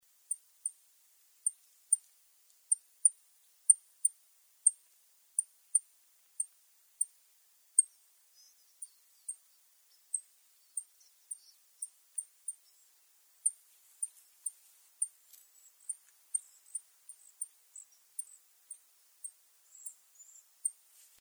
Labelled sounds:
Lincoln's Sparrow (Melospiza lincolnii)
- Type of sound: call
- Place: Parc national des Grands-Jardins, Charlevoix, Québec, Canada
- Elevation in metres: 700
- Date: 2014-07-12 17:47
- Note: One adult calling from cover. Habitat: shrubland, disturbed coniferous forest